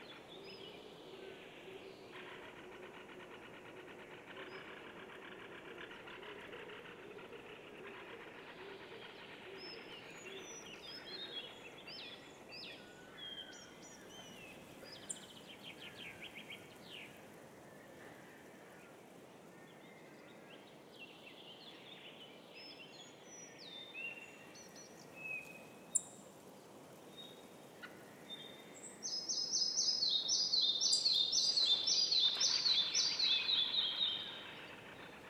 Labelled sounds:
Red-breasted Flycatcher (Ficedula parva)
- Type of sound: song